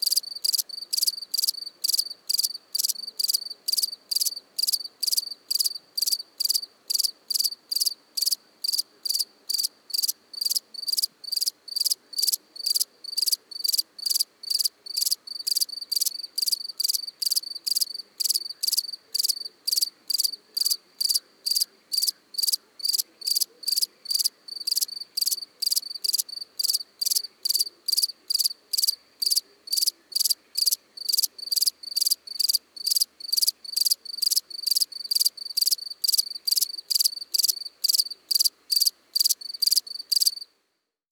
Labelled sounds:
Field Cricket (Gryllus campestris)
- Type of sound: calling song